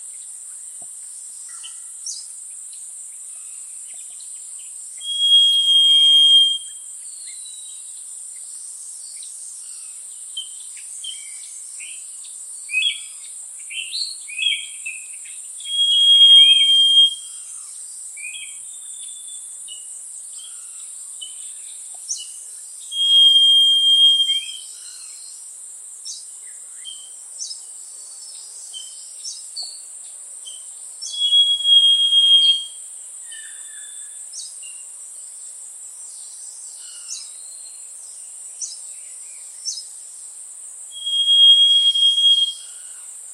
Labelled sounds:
Green Cochoa (Cochoa viridis)
- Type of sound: song
- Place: Doi Inthanon National Park, Km 34.5 Trail, Thailand
- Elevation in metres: 1400
- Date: 2016-03-24 10:00